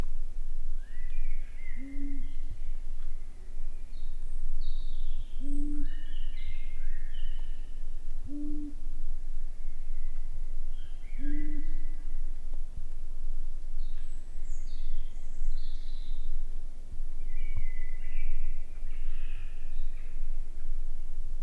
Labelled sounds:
Long-eared Owl (Asio otus)
- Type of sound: song
- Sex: male
- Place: Stolowe Mts. National Park, kłodzki, Województwo dolnośląskie, Poland
- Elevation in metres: 700
- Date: 2018-04-09 19:00
- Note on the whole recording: on spruce sitting in the middle of crone, very close, but little loud voice